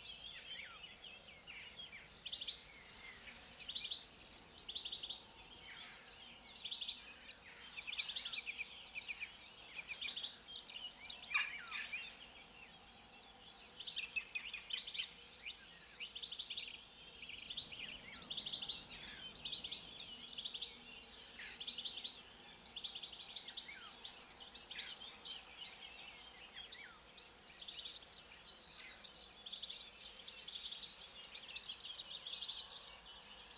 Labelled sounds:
Common Swift (Apus apus)
- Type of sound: flight call